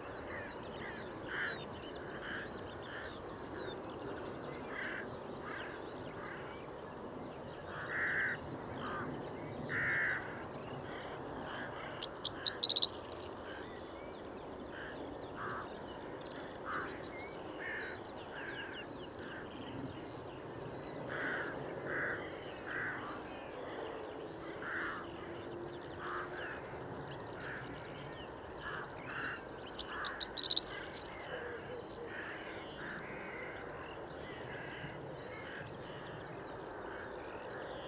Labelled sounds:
Corn Bunting (Emberiza calandra)
- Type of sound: song